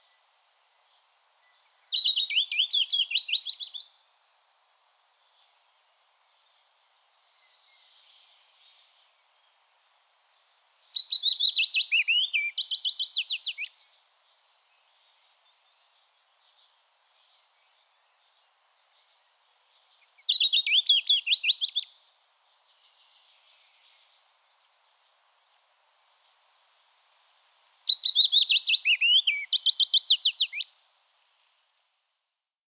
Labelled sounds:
Willow Warbler (Phylloscopus trochilus)
- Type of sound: song